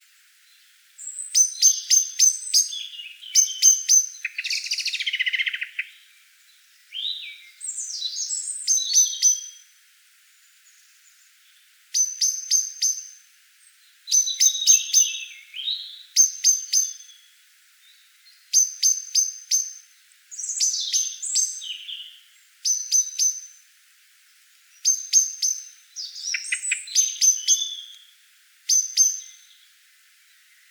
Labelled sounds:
Common Blackbird (Turdus merula)
- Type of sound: tix, tix
- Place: Augsburg, Bavarian Swabia, Bavaria, Germany
- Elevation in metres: 500
- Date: 2013-05-04
- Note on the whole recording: in mixed forest....typical sound of T. merula befor sleep --- sound was trapped